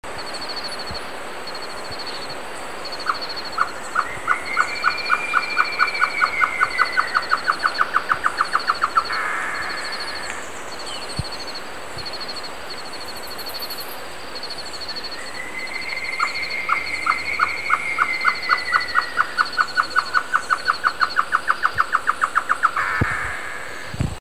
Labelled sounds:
Great Antshrike (Taraba major)
- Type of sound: song
- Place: near Brasso Seco, Northern Range, Trinidad & Tobago
- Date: 2007-04-08